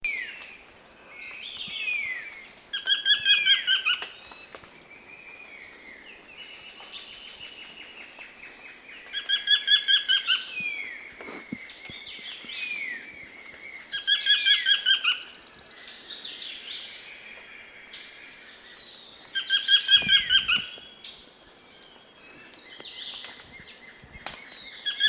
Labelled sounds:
Buff-throated Foliage-gleaner (Automolus ochrolaemus)
- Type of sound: song
- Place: Cristalino Jungle Lodge, MT, Brazil
- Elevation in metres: 260
- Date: 2013-09-08 06:30
- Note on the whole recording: Calling from midstory of terra firme forest